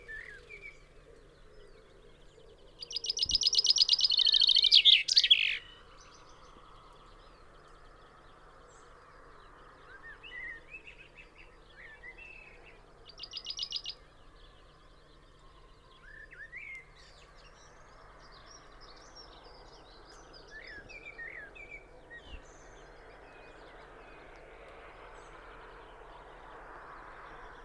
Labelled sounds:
Common Chaffinch (Fringilla coelebs)
- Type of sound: song
- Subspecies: coelebs
- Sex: male
- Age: adult
- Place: Great Britain (near Helperthorpe), North Yorkshire, England, United Kingdom
- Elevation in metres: 80
- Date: 2019-06-07 05:45